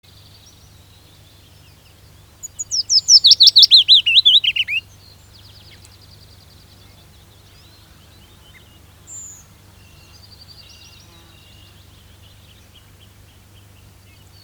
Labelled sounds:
Willow Warbler (Phylloscopus trochilus)
- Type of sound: song
- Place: Zapolyarnyy rayon, Nenetskiy, Russian Federation
- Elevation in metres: 0
- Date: 2017-06-23 03:30